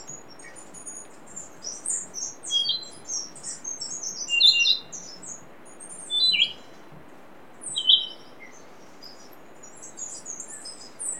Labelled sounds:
Andean Solitaire (Myadestes ralloides)
- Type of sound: song
- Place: El Carmen de Atrato, Chocó, Colombia
- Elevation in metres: 1200
- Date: 2021-11-21 09:30